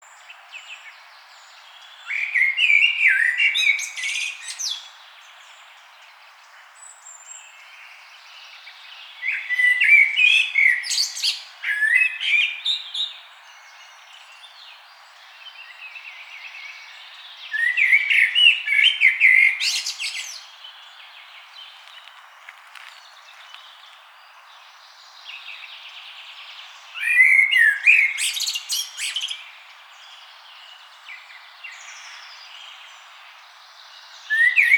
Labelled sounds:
Common Blackbird (Turdus merula)
- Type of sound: song
- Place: Gmina Opinogóra Górna (near Patory), Ciechanów County, Masovian Voivodeship, Poland
- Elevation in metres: 140
- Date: 2013-06-29 10:30